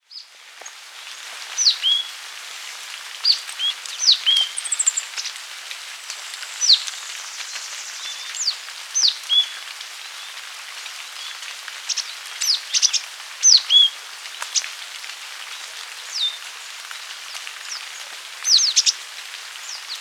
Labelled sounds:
Rufous-vented Tit (Periparus rubidiventris)
- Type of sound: call, song
- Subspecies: beavani
- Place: Ama Yangri Base Camp, Helambu, Sindhupalchok, Bagmati Province, Nepal
- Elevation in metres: 3200
- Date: 2023-04-02 09:15
- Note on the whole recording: Fresh snowfall melting off the rhododendron trees creates the background noise